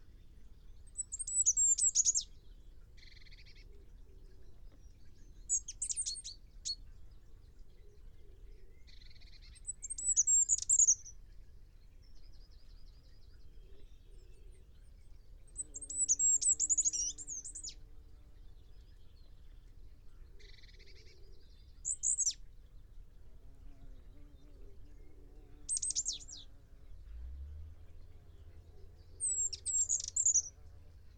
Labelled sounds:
Goldcrest (Regulus regulus)